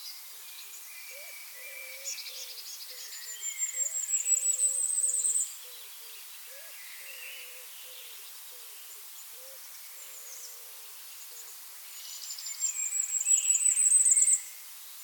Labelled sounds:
Common Firecrest (Regulus ignicapilla)